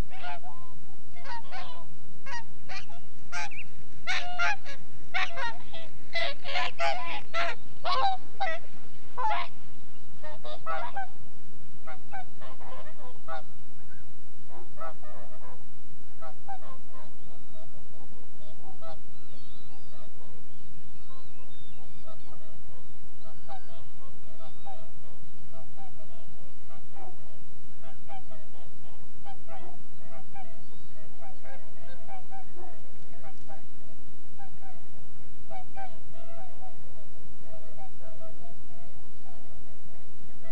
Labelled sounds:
Whooper Swan (Cygnus cygnus)
- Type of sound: call